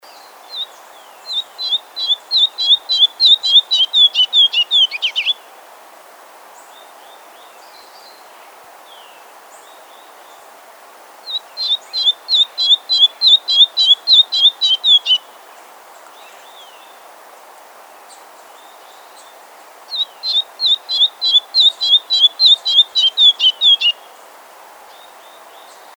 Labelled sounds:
Olive-crowned Yellowthroat (Geothlypis semiflava)
- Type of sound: song
- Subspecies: semiflava
- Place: Tandayapa Bird Lodge, Tandayapa Valley, Pichincha, Ecuador
- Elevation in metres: 1770
- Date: 2002-12-17 09:00